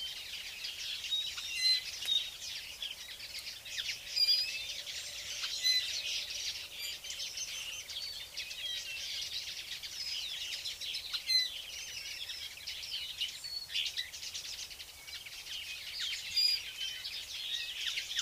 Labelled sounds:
Common Linnet (Linaria cannabina)